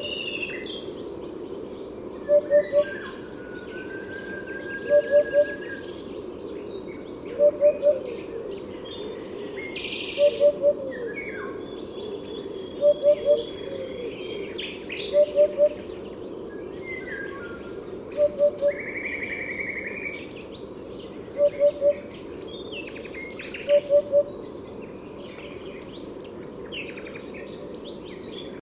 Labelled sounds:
Eurasian Hoopoe (Upupa epops)
- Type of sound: song